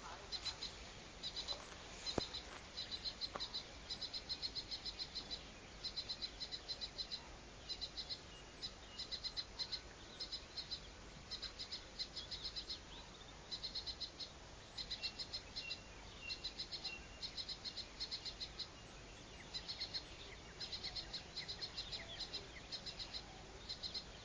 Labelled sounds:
Ashy Prinia (Prinia socialis)
- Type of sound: alarm call